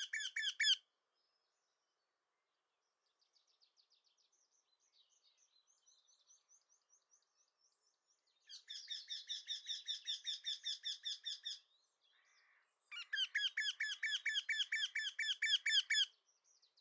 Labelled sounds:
Eurasian Wryneck (Jynx torquilla)